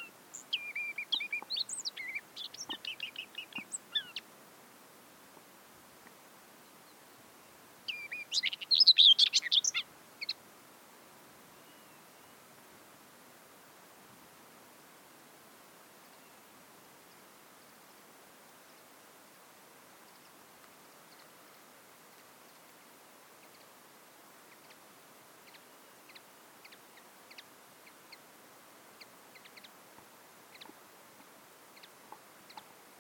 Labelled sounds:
Common Whitethroat (Curruca communis)
- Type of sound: song